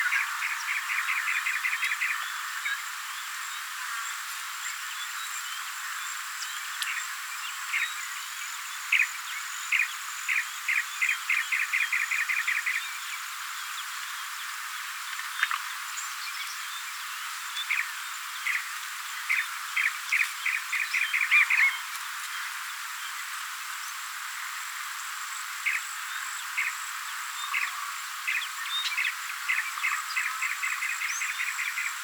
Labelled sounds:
Lesser Swamp Warbler (Acrocephalus gracilirostris)
- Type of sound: song
- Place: Kilombero river (sailing on the river), near Ifakara bridge, Ulanga, Morogoro Region, Tanzania
- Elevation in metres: 245
- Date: 2019-06-30 11:14